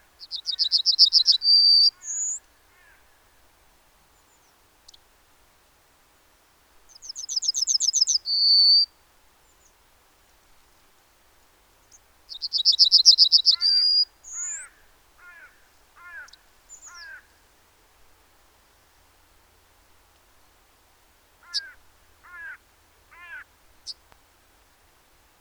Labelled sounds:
Yellowhammer (Emberiza citrinella)